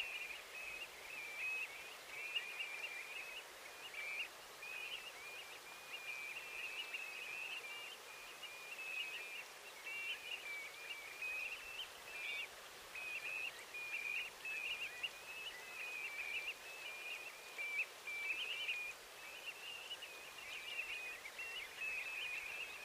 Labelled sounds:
Common Ringed Plover (Charadrius hiaticula)